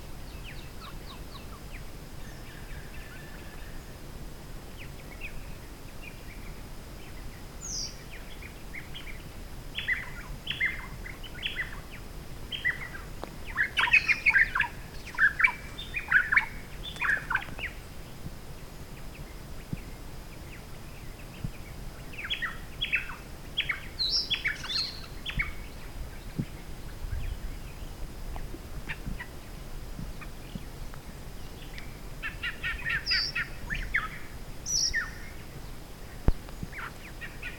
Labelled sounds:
Samoan Triller (Lalage sharpei)
- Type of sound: call